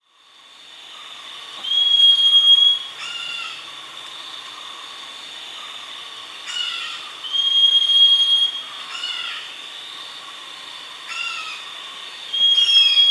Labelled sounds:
Green Cochoa (Cochoa viridis)
- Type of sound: song
- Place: Phu Chi Dao, Wiang Kaen District, Chiang Rai, Thailand
- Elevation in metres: 1425
- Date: 2023-09-10 16:55